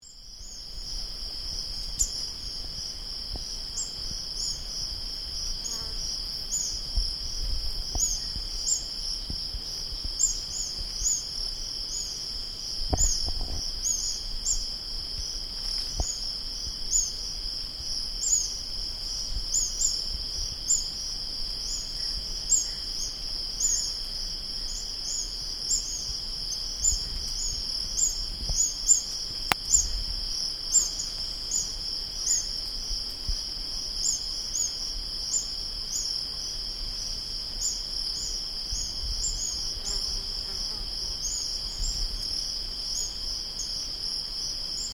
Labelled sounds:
Shelley's Oliveback (Nesocharis shelleyi)
- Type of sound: call
- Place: Woteva Forest, Cameroon
- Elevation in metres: 1400
- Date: 2018-02-16 11:00